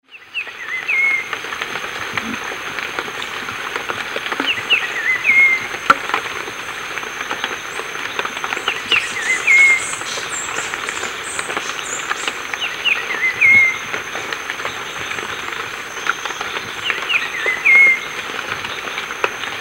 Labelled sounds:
Slate-colored Grosbeak (Saltator grossus)
- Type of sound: song
- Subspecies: saturatus
- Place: Los Ríos: 'Río Palenque Science Center', Ecuador
- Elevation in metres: 200
- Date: 1995-12-02 07:00